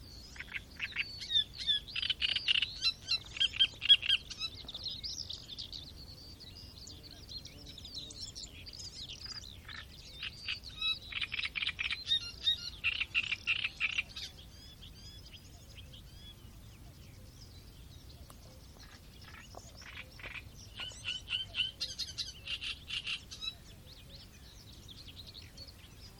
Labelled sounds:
Great Reed Warbler (Acrocephalus arundinaceus)
- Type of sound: song
- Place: Altmarkkreis Salzwedel (near Klötze), Sachsen-Anhalt, Germany
- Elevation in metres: 60
- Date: 2021-06-05 09:15
- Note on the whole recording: Tascam DR-05X – recording not modified. Habitat: "Drömling" (meadows & shrubs)